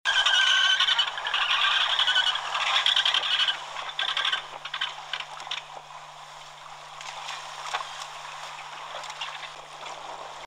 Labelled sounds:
Snares Penguin (Eudyptes robustus)
- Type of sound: calls of birds on rocks by sea
- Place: Snares Island, New Zealand
- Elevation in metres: 3
- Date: 2000-11-25